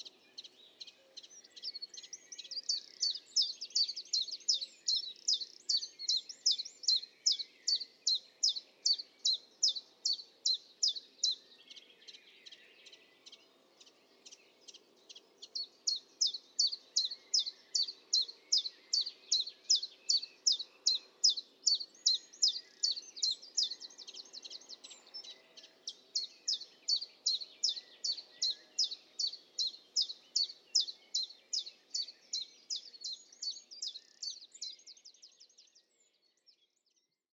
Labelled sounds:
Common Chiffchaff (Phylloscopus collybita)
- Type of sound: song